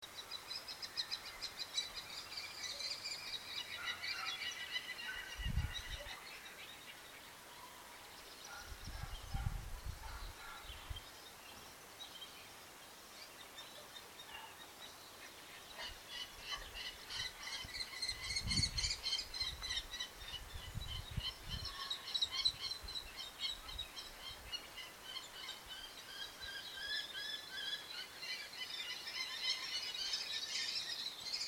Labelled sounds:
Common Kestrel (Falco tinnunculus)
- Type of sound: alarm call, call, attack ahd defense
- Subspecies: tinnunculus
- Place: Gmina Leszno, Grądy village, Powiat warszawski zachodni, Mazowieckie, Poland
- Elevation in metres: 90
- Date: 2023-07-01 12:30